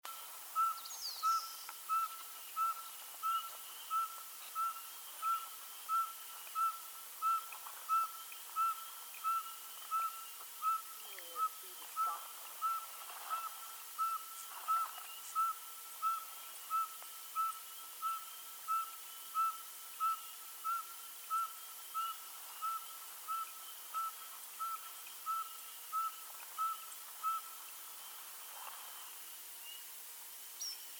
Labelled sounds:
Yungas Pygmy Owl (Glaucidium bolivianum)
- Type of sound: song
- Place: Cañadon, Cochabamba dept., Bolivia
- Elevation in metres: 3100
- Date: 2001-09-11 09:00
- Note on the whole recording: Response to whistled imitation from a grayish-brown individual (two white bands on tail noted) perched in a sparsely-leafed Asteraceae shrub, being dive-bombed by hummingbirds, about 10m up, near road in treeline elfin forest. Some noise from passing traffic removed